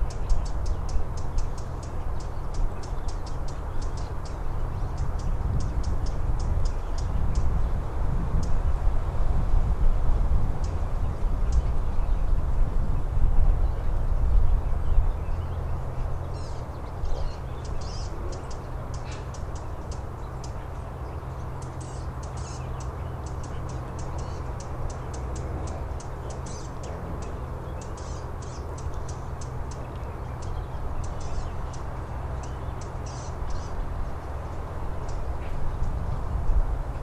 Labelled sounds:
Eurasian Blackcap (Sylvia atricapilla)
- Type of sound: call